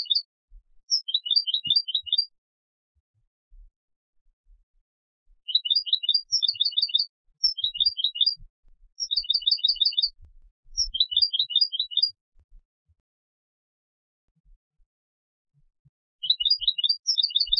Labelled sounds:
European Goldfinch (Carduelis carduelis)
- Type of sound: song